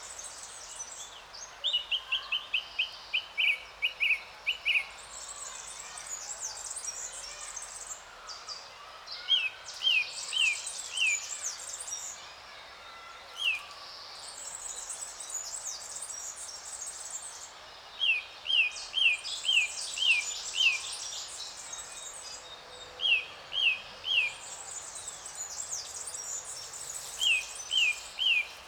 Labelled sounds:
Song Thrush (Turdus philomelos)
- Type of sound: song
- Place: Zuera, Zaragoza, Aragón, Spain
- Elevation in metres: 260
- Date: 2017-04-06 10:30